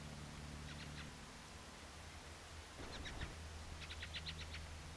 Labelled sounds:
Ring Ouzel (Turdus torquatus)
- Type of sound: call
- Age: adult
- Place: Parc naturel régional du Vercors (near Lans-en-Vercors), Isere, Auvergne-Rhône-Alpes, France
- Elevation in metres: 1600
- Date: 2022-03-27 11:00